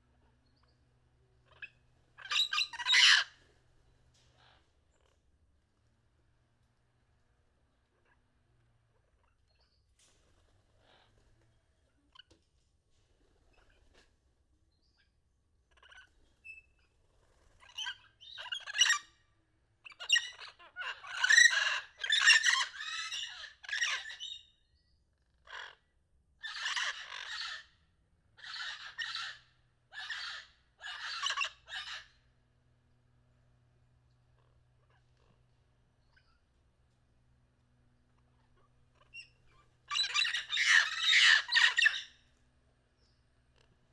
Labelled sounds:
Northern Mealy Amazon (Amazona guatemalae)
- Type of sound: call